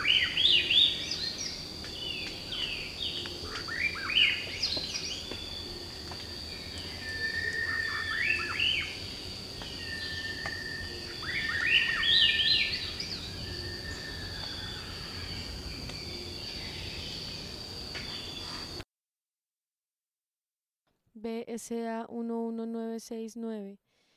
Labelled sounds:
Little Tinamou (Crypturellus soui)
- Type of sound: song